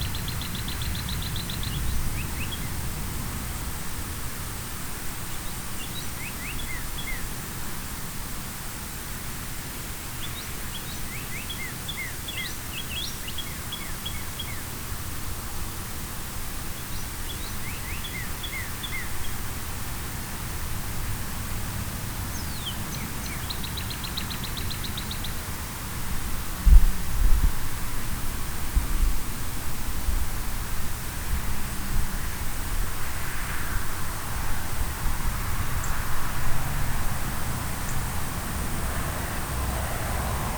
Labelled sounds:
Northern Cardinal (Cardinalis cardinalis)
- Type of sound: song